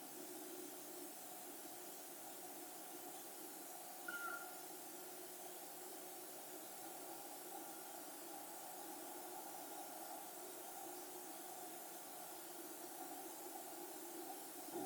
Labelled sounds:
Eurasian Pygmy Owl (Glaucidium passerinum)
- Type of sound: call
- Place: Bobingen / Schwettinger -in Bayern, Germany
- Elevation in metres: 500
- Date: 2021-12-26